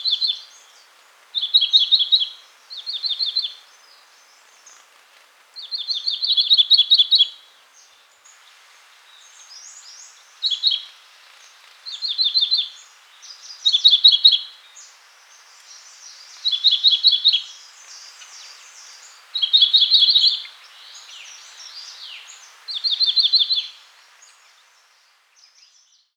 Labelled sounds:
Green Shrike-babbler (Pteruthius xanthochlorus)
- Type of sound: song